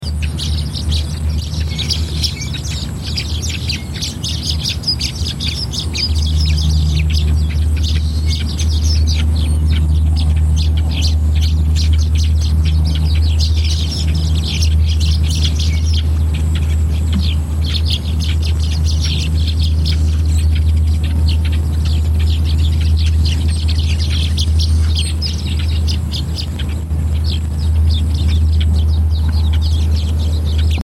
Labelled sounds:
Asian Golden Weaver (Ploceus hypoxanthus)
- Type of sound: call
- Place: Tambon Nong Lom, Amphoe Hang Chat, Chang Wat Lampang, Thailand
- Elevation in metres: 260
- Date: 2016-07-31 09:00
- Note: Colony of the birds